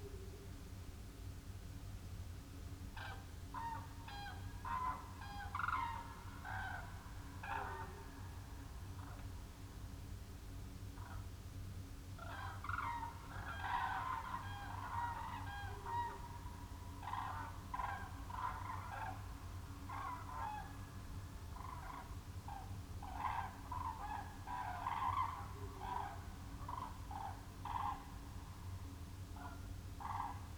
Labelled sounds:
Common Crane (Grus grus)
- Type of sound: nocturnal flight call